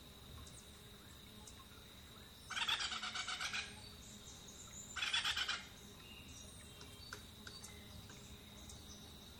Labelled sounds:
Acorn Woodpecker (Melanerpes formicivorus)
- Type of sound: call
- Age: adult
- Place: La Cumbre, Valle del Cauca, Colombia
- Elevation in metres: 2000
- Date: 2023-06-07 07:09